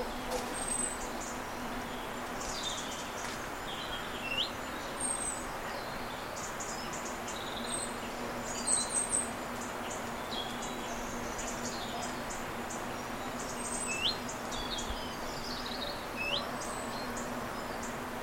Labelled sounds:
Willow Warbler (Phylloscopus trochilus)
- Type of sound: call